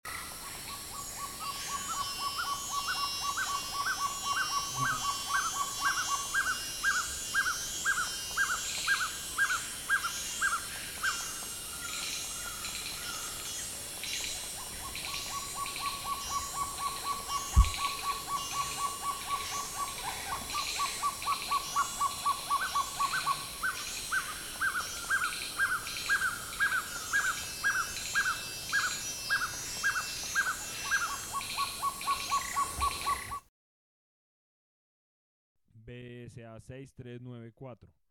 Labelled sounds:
Guianan Trogon (Trogon violaceus)
- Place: PNN Chiribiquete, cunaré- Amú, Colombia
- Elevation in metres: 350
- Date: 2001-01-02